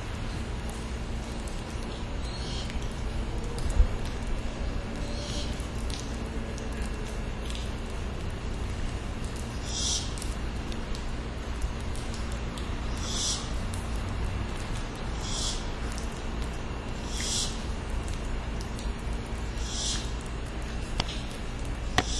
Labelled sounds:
American Barn Owl (Tyto furcata)
- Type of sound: call